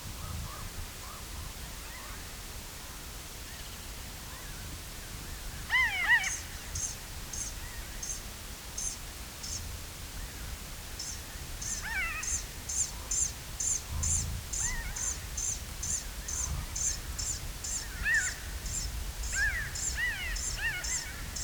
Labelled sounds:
Pinyon Jay (Gymnorhinus cyanocephalus)